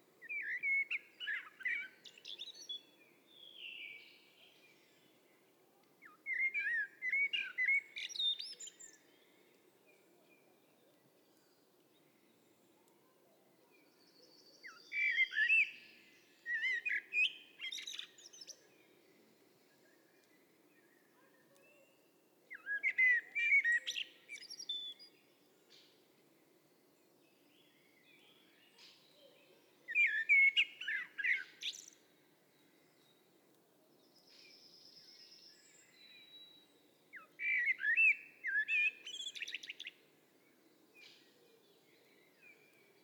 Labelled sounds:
Common Blackbird (Turdus merula)
- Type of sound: song